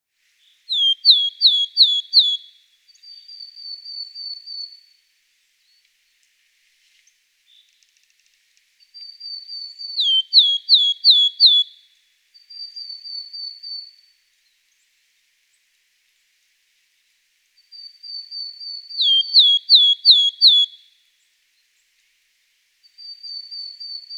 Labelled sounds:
Willow Tit (Poecile montanus)
- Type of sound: song
- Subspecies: rhenanus
- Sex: male
- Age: adult
- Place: Gmina Stary Brus (near Kołacze), Powiat włodawski, Lubelskie, Poland
- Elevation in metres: 160
- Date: 2021-04-04 18:00
- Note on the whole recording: Beginning with motive similar to western subspecies of P. m. rhenanus with typical for region P.m. salicarius in the background